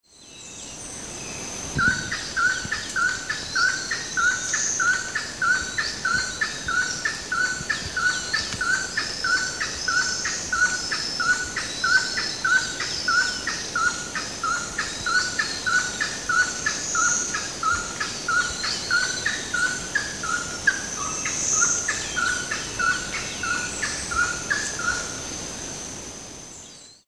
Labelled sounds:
Brown Wood Rail (Aramides wolfi)
- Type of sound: song
- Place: Esmeraldas: Reserva Jatun Sacha de Bilsa, Ecuador
- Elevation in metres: 500
- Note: Moore et al. 2013: Bird Sounds of Ecuador DVD After playback?